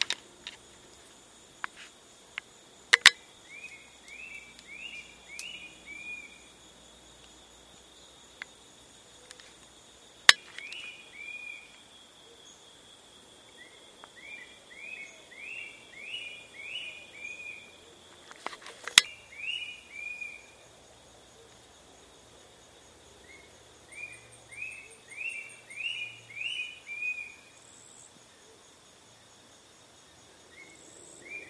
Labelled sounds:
Bright-rumped Attila (Attila spadiceus)
- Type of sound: song